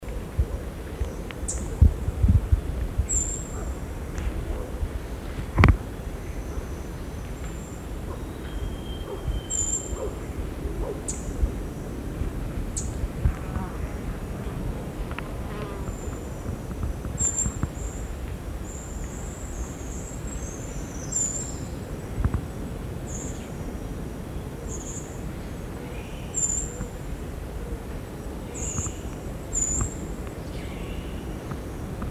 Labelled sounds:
Mottled Flowerpecker (Dicaeum tristrami)
- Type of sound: call, chase calls
- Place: Solomon Islands Tawaitara 3 km E Kirakira, Makira, Solomon Islands
- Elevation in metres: 20
- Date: 2006-11-24 07:15